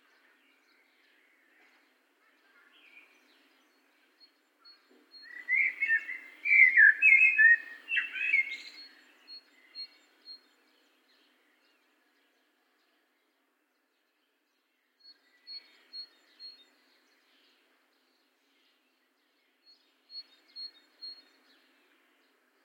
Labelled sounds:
Common Blackbird (Turdus merula)